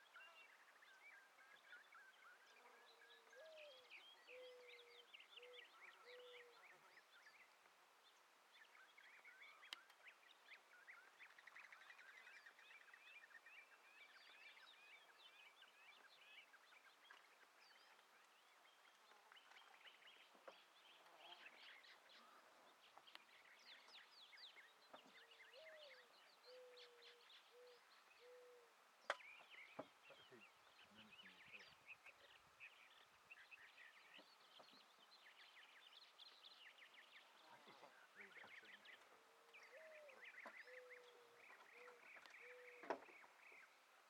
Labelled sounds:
Mourning Dove (Zenaida macroura)
- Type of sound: song